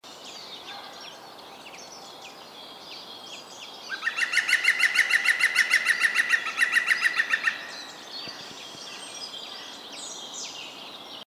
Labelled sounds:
European Green Woodpecker (Picus viridis)
- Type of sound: song
- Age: adult
- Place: Bürgerbusch, forest north of Highway, Germany
- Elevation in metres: 100
- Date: 2021-03-23 08:35